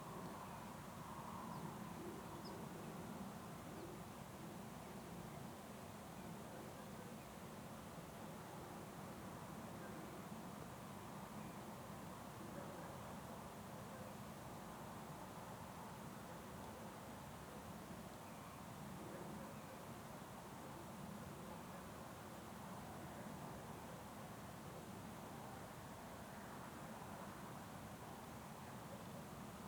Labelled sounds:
Eurasian Dotterel (Charadrius morinellus)
- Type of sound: flight call
- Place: Letonice, Vyškov, Jihomoravský kraj, Czech Republic
- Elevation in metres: 300
- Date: 2020-09-03 07:24